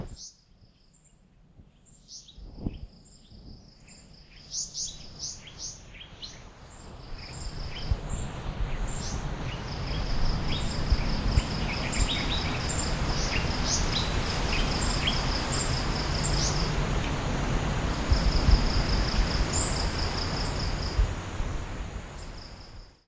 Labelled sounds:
Scarlet-breasted Flowerpecker (Prionochilus thoracicus)
- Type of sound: call
- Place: Gunung Arong Forest Reserve, Mersing (near Endau), Johor, Malaysia
- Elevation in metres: 10
- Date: 2015-05-30 11:00